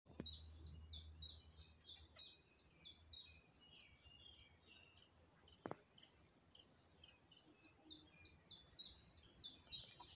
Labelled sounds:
Common Chiffchaff (Phylloscopus collybita)
- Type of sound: song
- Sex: male
- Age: adult
- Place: Arrondissement de Chartres (near Champhol), Eure-et-Loir, Centre-Val de Loire, France
- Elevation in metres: 120
- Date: 2021-04-07 16:24